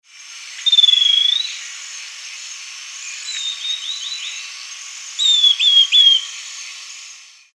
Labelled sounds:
Chestnut-crowned Becard (Pachyramphus castaneus)
- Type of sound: song
- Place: Hrisuk, Itapua, Paraguay
- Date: 2001-11-23